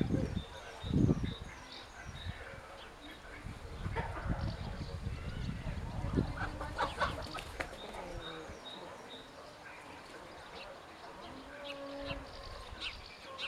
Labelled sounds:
Eurasian Tree Sparrow (Passer montanus)
- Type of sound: song